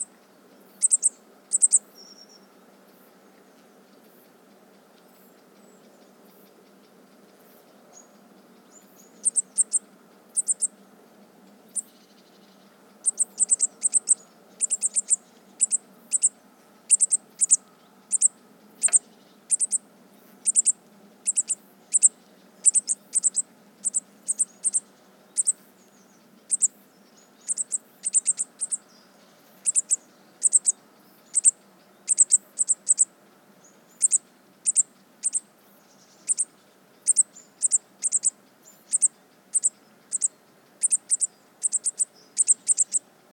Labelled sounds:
Cirl Bunting (Emberiza cirlus)
- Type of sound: begging call